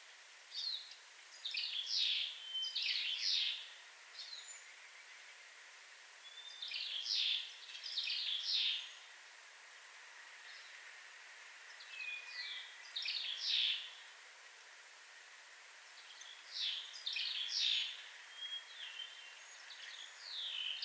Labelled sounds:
Mexican Chickadee (Poecile sclateri)